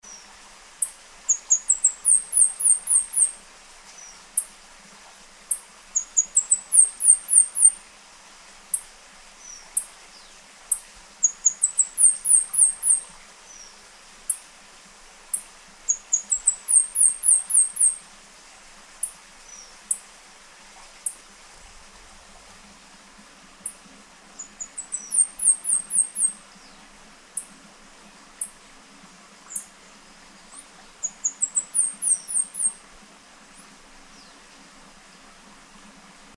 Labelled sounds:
Sao Francisco Sparrow (Arremon franciscanus)
- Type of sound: canto
- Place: Estrada para Mucugê, Palmeiras-BA, Bahia, Brazil
- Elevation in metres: 770
- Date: 2016-04-06 07:10
- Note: perch-height:5m; distance to observer:4m; habitat:Mata Ciliar; recorder:Sony PCM-M10; microphone:Sennheiser ME-066; volume setting:4.; weather:Nublado